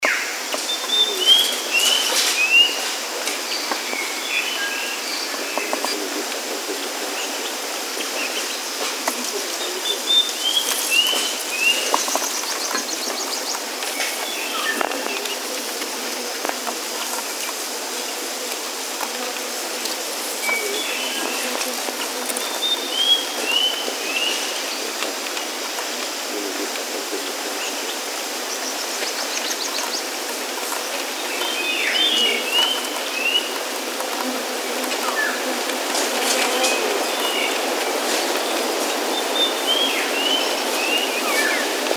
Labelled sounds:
Indochinese Cuckooshrike (Lalage polioptera)
- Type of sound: song
- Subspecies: polioptera
- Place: Tmat Boey, Preah Vihear Province, Cambodia
- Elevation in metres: 70
- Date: 2013-03-07 07:20